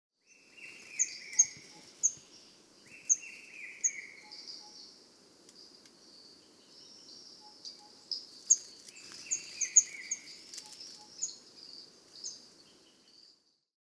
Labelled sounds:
Red-faced Crimsonwing (Cryptospiza reichenovii)
- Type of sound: call
- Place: Magamba forest reserve, Tanga, Tanzania
- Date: 2019-11-03 08:00